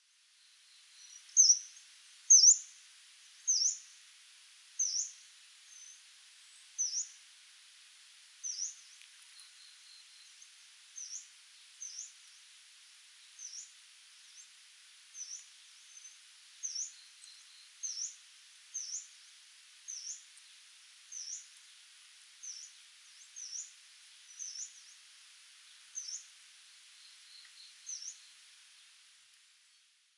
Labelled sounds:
Yellow-browed Warbler (Phylloscopus inornatus)
- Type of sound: call
- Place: Nong Khouay, Ban Na Kho, Vientiane Province, Laos
- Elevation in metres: 170
- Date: 2022-01-25 10:15
- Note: One bird calling in foreground, one responding in distance